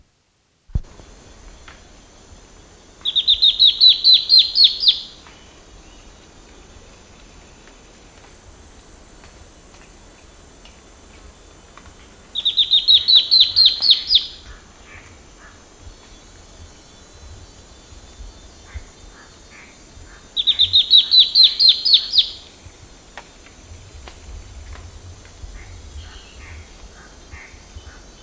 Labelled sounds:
Black-throated Antbird (Myrmophylax atrothorax)
- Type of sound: song
- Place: Noel Kempff Mercado National Park, Los Fierros, Bolivia
- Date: 2002-10-27 07:20
- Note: Perch height 1 m. Distance to mike: 10 m. series of three songs. Habitat: Evergreen lowland forest, Terra firme forest. Ref: NKM01A443